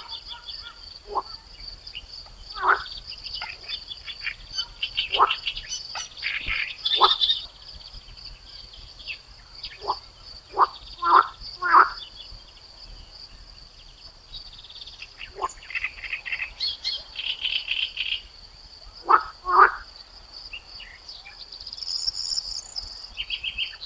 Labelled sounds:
Great Reed Warbler (Acrocephalus arundinaceus)
- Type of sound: song